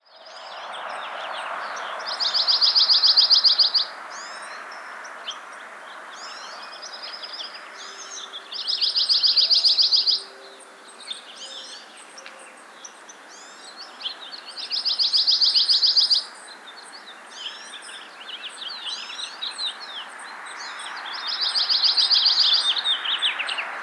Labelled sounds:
Dark-eyed Junco (Junco hyemalis)
- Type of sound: song
- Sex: male
- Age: adult
- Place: Morro Coast Audubon Society Sweet Springs Nature Preserve (near Baywood-Los Osos), San Luis Obispo County, California, United States
- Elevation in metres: 0
- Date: 2022-04-20 18:26
- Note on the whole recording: (iXY Röde cardioid stereo mic, iphone 5s, Voice Record Pro app)